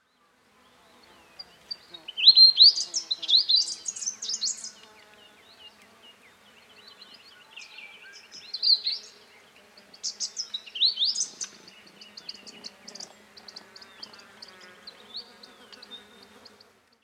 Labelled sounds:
Weebill (Smicrornis brevirostris)
- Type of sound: song
- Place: Wyperfeld National Park (near Yaapeet), Victoria, Australia
- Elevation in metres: 80
- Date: 2014-10-11 07:00